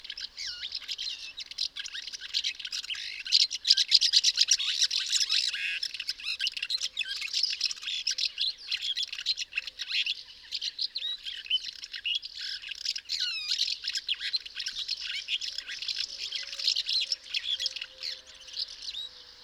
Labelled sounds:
Common House Martin (Delichon urbicum)
- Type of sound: call, song
- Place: Preuilly-sur-Claise, Indre-et-Loire, Centre-Val de Loire, France
- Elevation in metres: 80
- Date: 2017-06-19 07:37